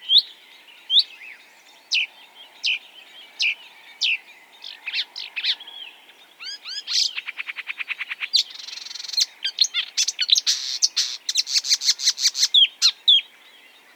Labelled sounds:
Marsh Warbler (Acrocephalus palustris)
- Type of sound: song